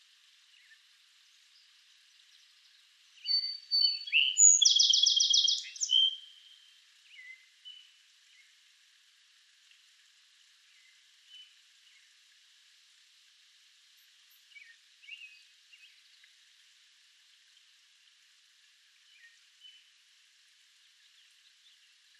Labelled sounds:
Song Sparrow (Melospiza melodia)
- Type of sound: song